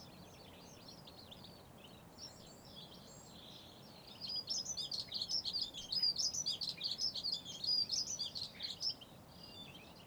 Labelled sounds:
Dunnock (Prunella modularis)
- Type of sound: song